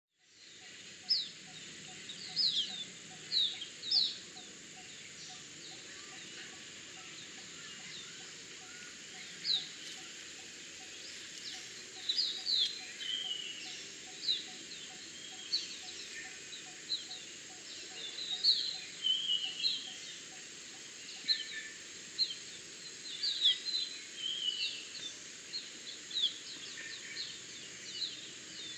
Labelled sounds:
Swinhoe's White-eye (Zosterops simplex)
- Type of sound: call
- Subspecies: erwini
- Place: Kuala Selangor, Selangor, Malaysia
- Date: 2014-06-08 11:30